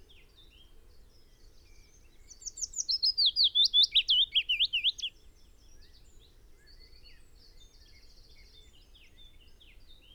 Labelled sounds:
Willow Warbler (Phylloscopus trochilus)
- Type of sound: song